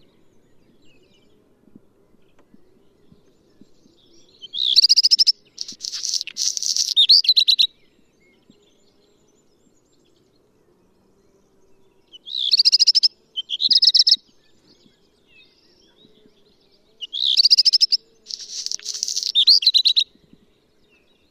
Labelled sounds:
Black Redstart (Phoenicurus ochruros)
- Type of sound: song